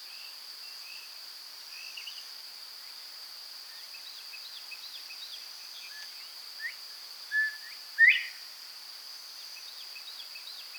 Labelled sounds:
Northern Bobwhite (Colinus virginianus)
- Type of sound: song